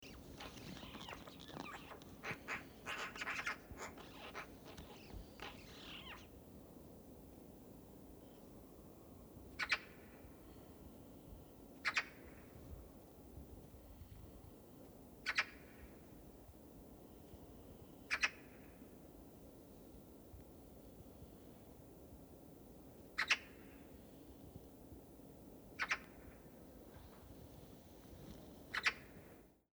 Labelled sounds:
Eurasian Magpie (Pica pica)
- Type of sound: call, song
- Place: Høsbjør, Ringsaker, County of Hedmark, Norway
- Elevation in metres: 150
- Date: 2019-01-12 13:04